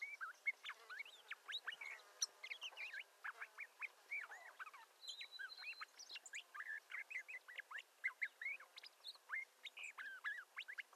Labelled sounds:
Curve-billed Thrasher (Toxostoma curvirostre)
- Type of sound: whisper song